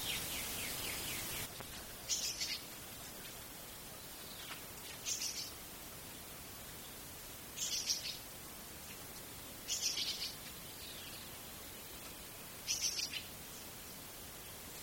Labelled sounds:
Grey-breasted Spiderhunter (Arachnothera modesta)